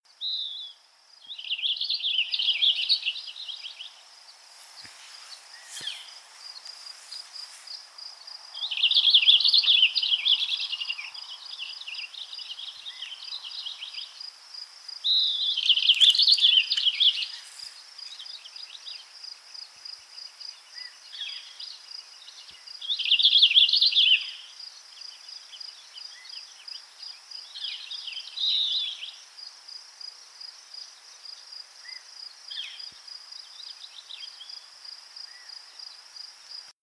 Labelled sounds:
Cassin's Finch (Haemorhous cassinii)
- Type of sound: song
- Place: Summerland Ornamental Garden. Okanagan-Similkameen F (near Summerland), Okanagan-Similkameen, British Columbia, Canada
- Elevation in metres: 460
- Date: 2017-05-29 07:00